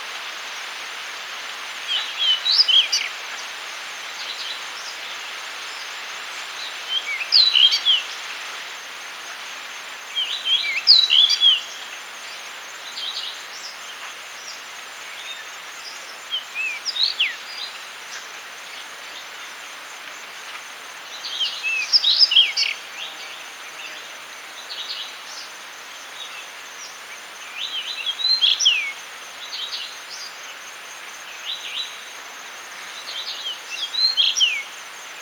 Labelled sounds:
Pied Bush Chat (Saxicola caprata)